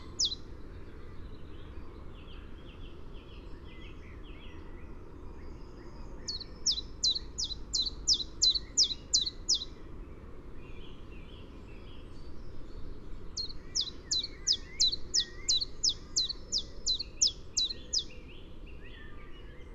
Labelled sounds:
Common Chiffchaff (Phylloscopus collybita)
- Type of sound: song